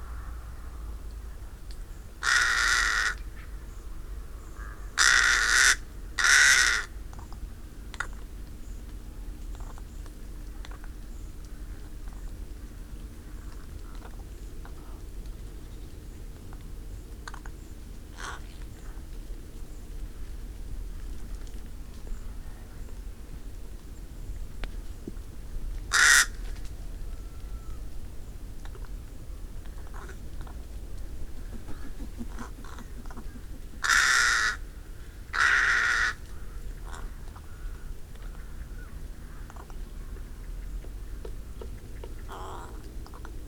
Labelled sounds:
Rook (Corvus frugilegus)
- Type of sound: call